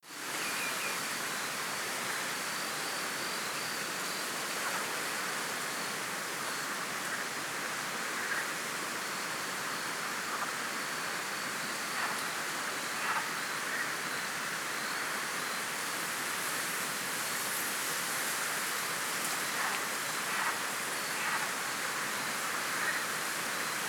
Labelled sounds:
Common Greenshank (Tringa nebularia)
- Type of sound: nocturnal flight call
- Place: Yumurtalık Lagünleri Milli Parkı (Halep çamı ormanı), Adana, Turkey
- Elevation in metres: 0
- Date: 2020-12-14 07:05